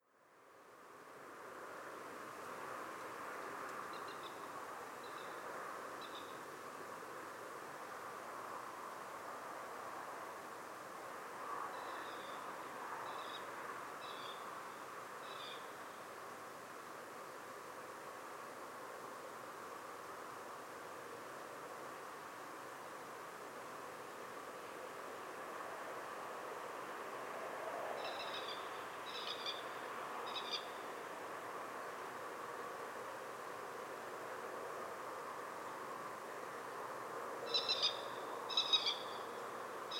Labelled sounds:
Common Moorhen (Gallinula chloropus)
- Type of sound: flight call
- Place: Bodegraven, Bodegraven-Reeuwijk, Zuid-Holland, Netherlands
- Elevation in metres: 0
- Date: 2021-04-30 23:56